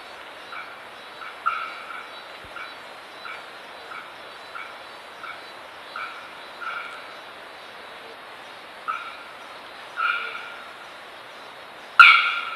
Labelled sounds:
Bearded Bellbird (Procnias averano)